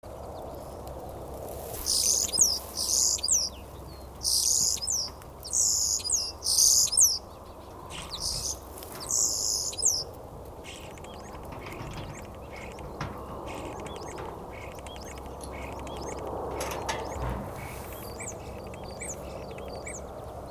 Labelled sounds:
Common Starling (Sturnus vulgaris)
- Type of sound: song
- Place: Tsivilskiy rayon, Chuvash Republic, Russian Federation
- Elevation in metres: 140
- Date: 2014-04-21 19:30